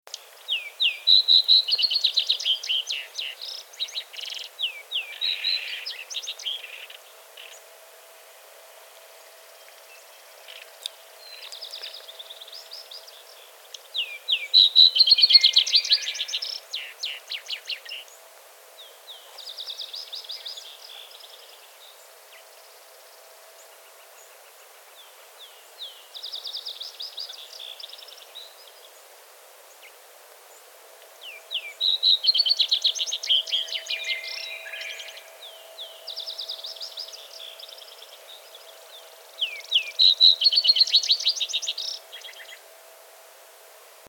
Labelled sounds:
Vesper Sparrow (Pooecetes gramineus)
- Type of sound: song
- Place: United States Hovenweep Canyon, Montezuma County, Colorado, United States
- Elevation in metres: 2000
- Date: 2007-01-04 08:08